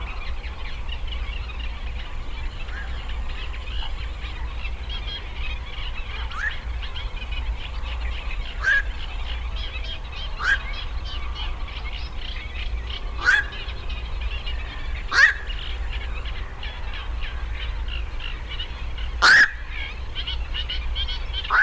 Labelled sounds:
Black-crowned Night Heron (Nycticorax nycticorax)
- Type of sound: flight call
- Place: Mas d'Agon, Camargue, France
- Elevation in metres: 0
- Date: 2023-07-13 10:00